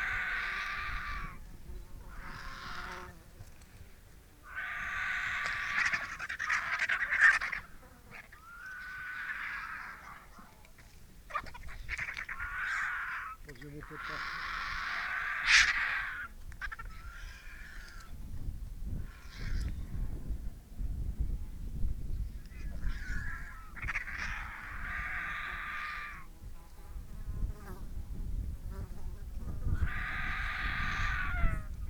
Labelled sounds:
Griffon Vulture (Gyps fulvus)
- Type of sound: call